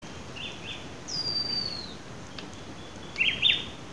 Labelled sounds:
Greenish Elaenia (Myiopagis viridicata)
- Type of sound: call
- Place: El Bight, Guanaja, Bay Islands, Honduras
- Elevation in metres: 30
- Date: 2017-02-18 08:30